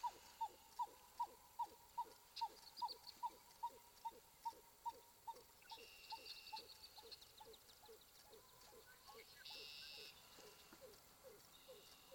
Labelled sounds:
Pied-billed Grebe (Podilymbus podiceps)
- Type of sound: call